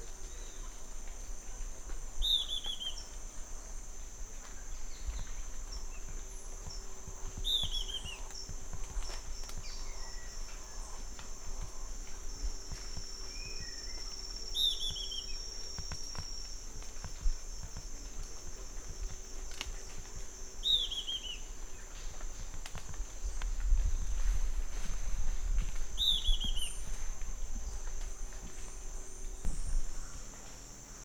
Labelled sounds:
Euler's Flycatcher (Lathrotriccus euleri)
- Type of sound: song